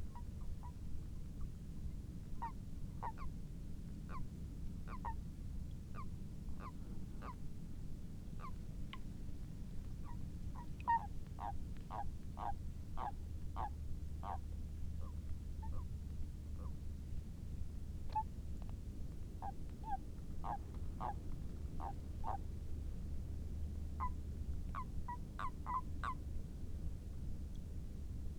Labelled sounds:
Common Toad (Bufo bufo)
- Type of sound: advertisement call